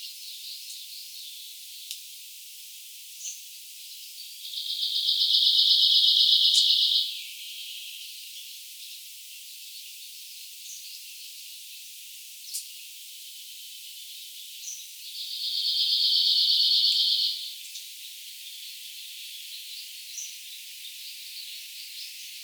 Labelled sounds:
Arctic Warbler (Phylloscopus borealis)
- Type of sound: song